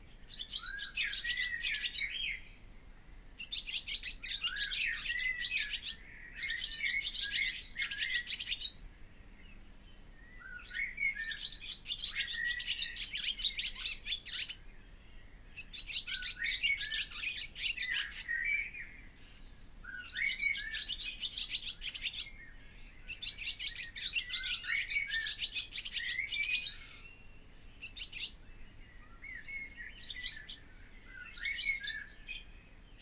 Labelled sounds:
Barn Swallow (Hirundo rustica)
- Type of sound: song